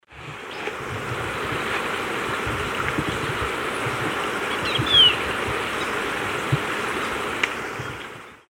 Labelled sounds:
Chestnut-breasted Chlorophonia (Chlorophonia pyrrhophrys)
- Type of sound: call
- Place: Loja: Cajanuma, Ecuador
- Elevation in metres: 2700
- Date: 1997-05-23 10:20